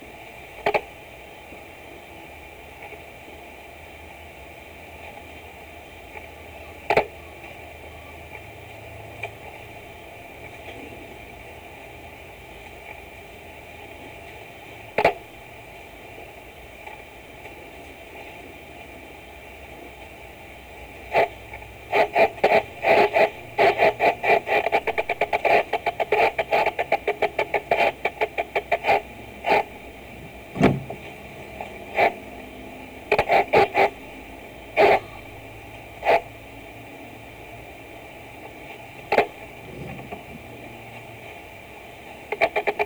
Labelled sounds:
Poecilimon martinae